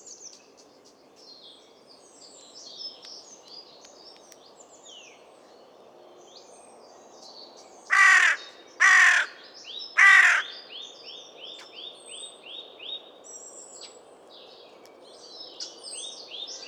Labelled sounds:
Carrion Crow (Corvus corone)